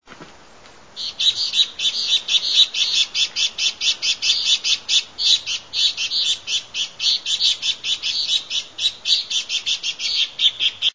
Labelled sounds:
Steere's Liocichla (Liocichla steerii)
- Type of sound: call
- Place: Taiwan
- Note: alarm call